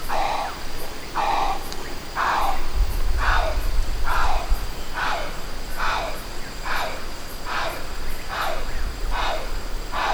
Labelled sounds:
Buff-headed Coucal (Centropus milo)
- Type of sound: call